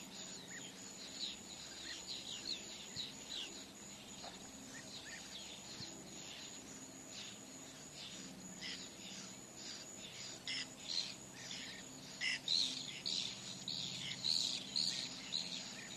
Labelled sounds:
Whiskered Tern (Chlidonias hybrida)